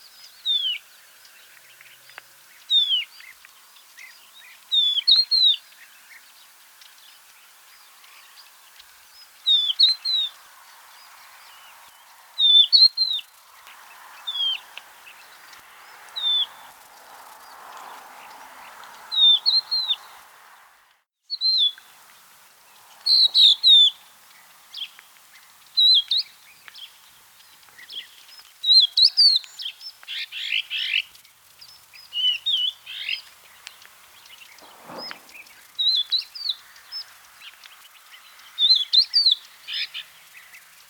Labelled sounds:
Crested Lark (Galerida cristata)